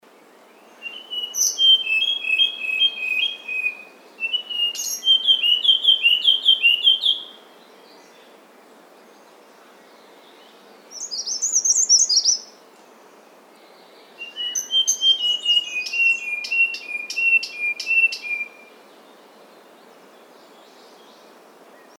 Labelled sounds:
Chinese Blue Flycatcher (Cyornis glaucicomans)
- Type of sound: song
- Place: Wawu Shan (entrance road), Sichuan, China
- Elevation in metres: 1600
- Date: 2006-05-01 06:45
- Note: Response to playback of XC20227